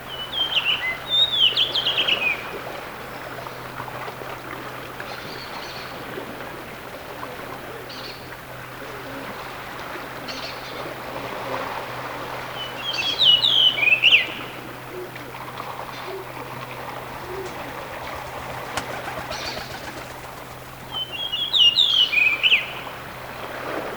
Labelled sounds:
Blue Rock Thrush (Monticola solitarius)